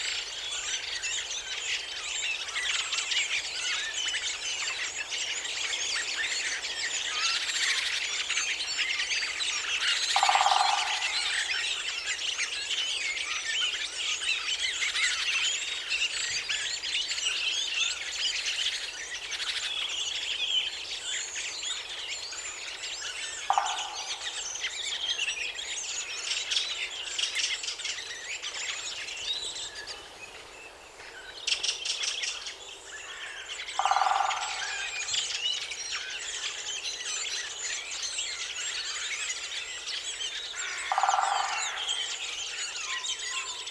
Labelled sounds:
Redwing (Turdus iliacus)
- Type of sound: song